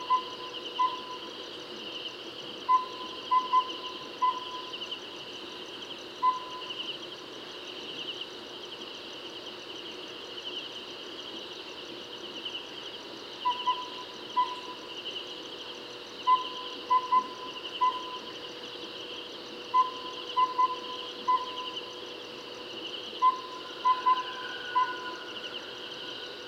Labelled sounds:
Collared Owlet (Taenioptynx brodiei)
- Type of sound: song